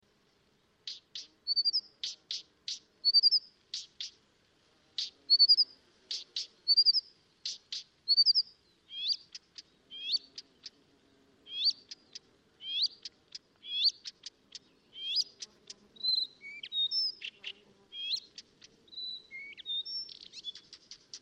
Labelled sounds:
Blyth's Reed Warbler (Acrocephalus dumetorum)
- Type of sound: song
- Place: Rödön, Östersund Jmt, Sweden
- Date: 2011-06-23 10:29